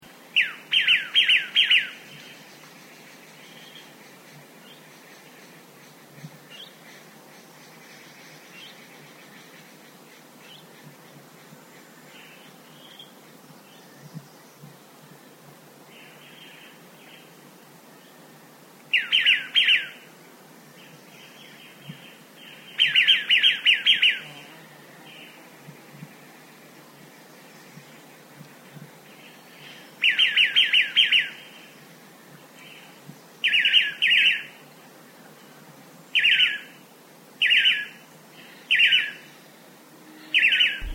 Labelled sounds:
Yungas Manakin (Chiroxiphia boliviana)
- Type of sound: call
- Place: Old rd Cochabamba - V. Tunari, Camp 4; Carrasco NP, Cochabamba, Bolivia
- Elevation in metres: 1000
- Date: 1996-08-24 8:20
- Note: Some single, some double notes